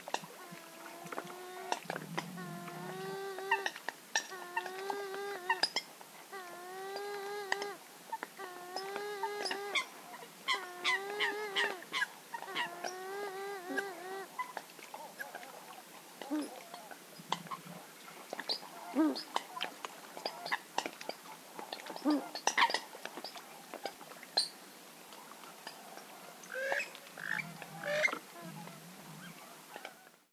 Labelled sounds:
Western Swamphen (Porphyrio porphyrio)
- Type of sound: call
- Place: La Puebla del Río, Sevilla, Andalucía, Spain
- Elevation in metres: 20
- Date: 2016-02-03 01:30